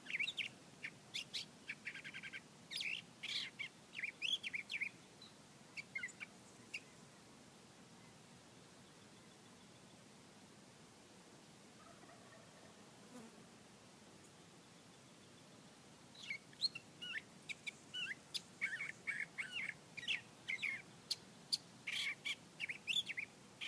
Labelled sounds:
California Thrasher (Toxostoma redivivum)
- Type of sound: song